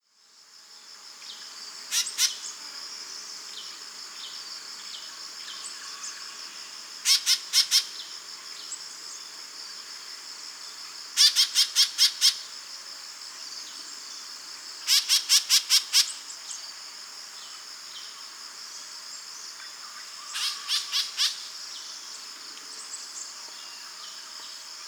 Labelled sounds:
White-breasted Woodswallow (Artamus leucorynchus)
- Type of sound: call
- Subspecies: leucorynchus
- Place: Sabah Tea Gardens, Ranau, Sabah, Malaysia
- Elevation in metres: 600
- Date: 2017-12-26 07:54